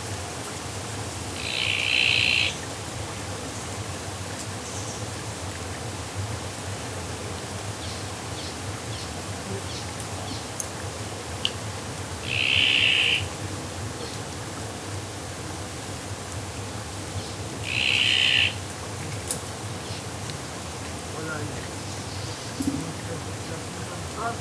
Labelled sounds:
Iberian Magpie (Cyanopica cooki)
- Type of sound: call